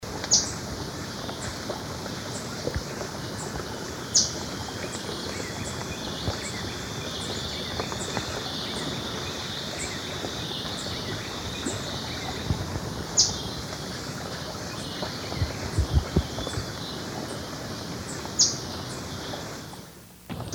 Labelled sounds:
Flavescent Flycatcher (Myiophobus flavicans)
- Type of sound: call
- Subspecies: flavicans
- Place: Pichincha: Tandayapa ridge 3 km SSW Tandayapa, Ecuador
- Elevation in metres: 2250
- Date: 1997-12-07 06:10